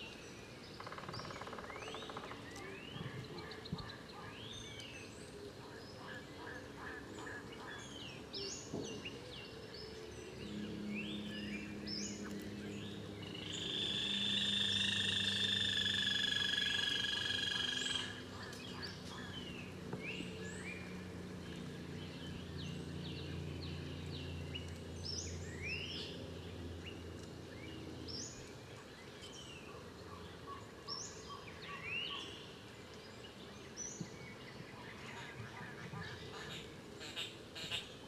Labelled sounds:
Grey-crowned Woodpecker (Colaptes auricularis)